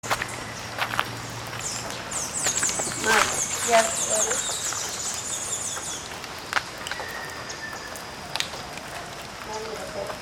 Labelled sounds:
Blue-grey Tanager (Thraupis episcopus)
- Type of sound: song
- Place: Arenal Observatory Lodge, Fortuna, Costa Rica
- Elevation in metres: 260
- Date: 2017-01-14 06:00